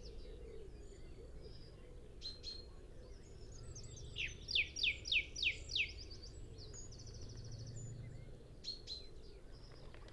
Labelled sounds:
Song Thrush (Turdus philomelos)
- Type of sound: song